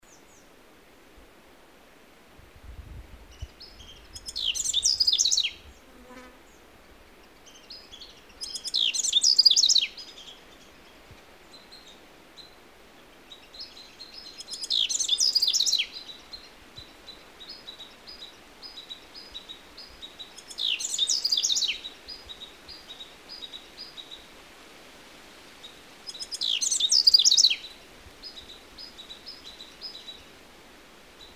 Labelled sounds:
House Wren (Troglodytes aedon)
- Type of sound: song
- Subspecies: parkmanii
- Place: La Corona Arriba, Sierra San Pedro Martir, Baja California, Mexico
- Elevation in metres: 2400
- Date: 2001-06-15